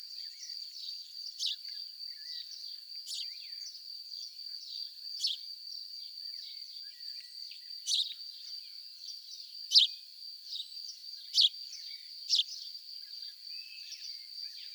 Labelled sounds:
House Sparrow (Passer domesticus)
- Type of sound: call
- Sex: male
- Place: San Pablo Etla, Oaxaca, Mexico
- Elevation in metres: 1600
- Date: 2023-06-03 18:28